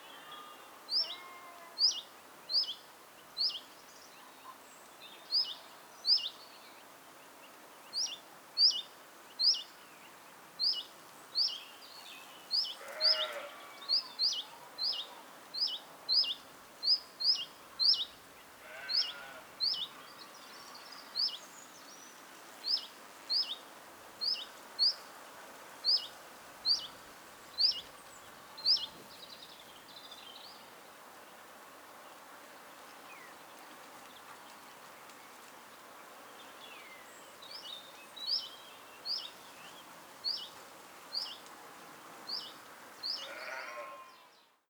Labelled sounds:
Common Chiffchaff (Phylloscopus collybita)
- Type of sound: sweeo call